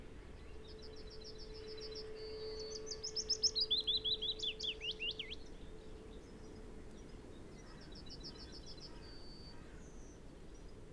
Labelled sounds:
Willow Warbler (Phylloscopus trochilus)
- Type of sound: song
- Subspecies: trochilus
- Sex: male
- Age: adult
- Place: Ryedale District (near West Lutton), North Yorkshire, England, United Kingdom
- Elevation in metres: 90
- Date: 2022-05-21 07:57